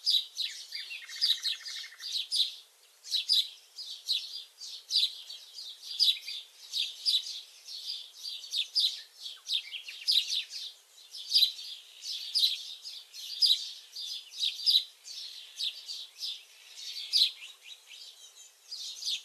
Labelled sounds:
House Sparrow (Passer domesticus)